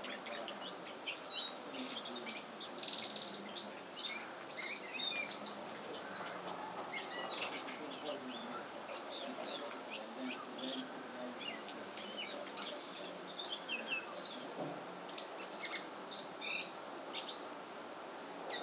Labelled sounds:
Common Redstart (Phoenicurus phoenicurus)
- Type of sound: song
- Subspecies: phoenicurus
- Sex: male
- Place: Knott End-on-Sea, Fylde, Lancashire, England, United Kingdom
- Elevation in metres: 0
- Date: 2019-05-01 15:20